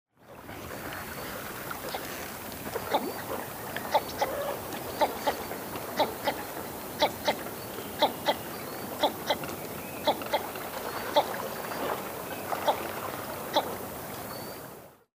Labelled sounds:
Northern Shoveler (Spatula clypeata)
- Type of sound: call
- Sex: male
- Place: Lake Balmorhea, Reeves, Texas, United States
- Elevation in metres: 950
- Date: 2018-02-17 09:50